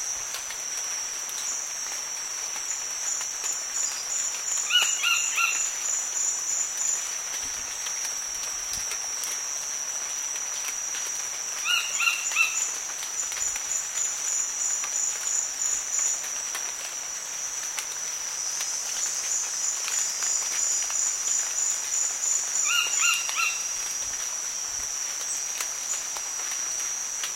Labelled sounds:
Buff-throated Foliage-gleaner (Automolus ochrolaemus)
- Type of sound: song